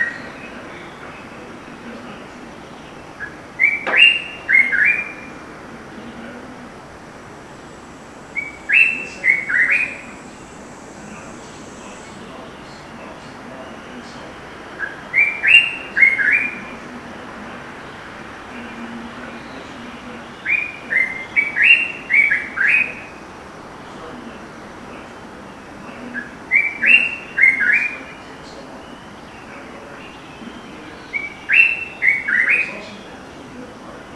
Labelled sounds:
Dark-capped Bulbul (Pycnonotus tricolor)
- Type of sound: song